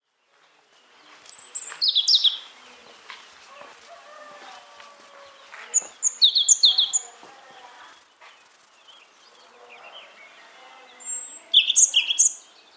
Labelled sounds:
European Robin (Erithacus rubecula)
- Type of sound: song
- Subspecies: superbus
- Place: Teno (near Los Silos), Santa Cruz de Tenerife, Canarias, Spain
- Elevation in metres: 550
- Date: 2017-04-12 08:07